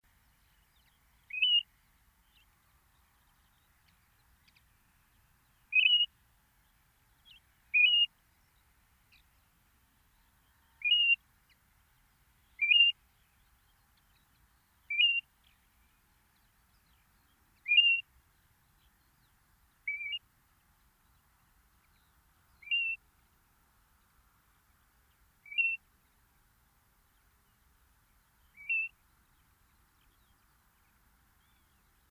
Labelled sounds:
European Golden Plover (Pluvialis apricaria)
- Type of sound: nocturnal flight call
- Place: Orechová Potôň, Dunajská Streda, Trnavský kraj, Slovakia
- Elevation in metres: 110
- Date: 2020-02-16 04:00